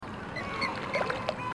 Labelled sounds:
Mute Swan (Cygnus olor)
- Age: juvenile
- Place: Great Britain (near Harringay), Greater London, England, United Kingdom
- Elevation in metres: 50
- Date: 2019-07-13 15:00
- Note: A juvenile bird on the water calling briefly